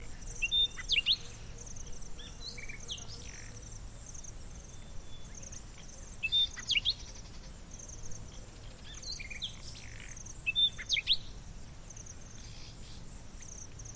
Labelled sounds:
Common Nightingale (Luscinia megarhynchos)
- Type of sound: song
- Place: Yamoussoukro, Lacs, Ivory Coast
- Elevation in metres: 260
- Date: 2014-12-16 18:00
- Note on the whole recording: At least two birds singing, in a scrub-covered area near the city . One bird briefly seen